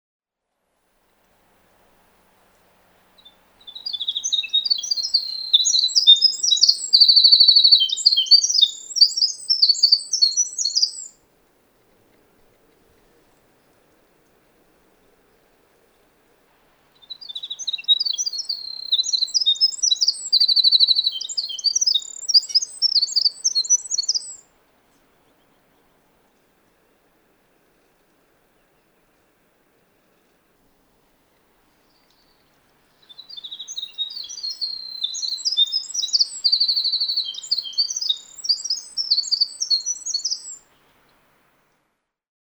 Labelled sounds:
Winter Wren (Troglodytes hiemalis)
- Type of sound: Song
- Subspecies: hiemalis
- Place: Boot Cove Trail, Washington Co., Maine, United States
- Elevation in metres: 15
- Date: 2010-05-09 8:45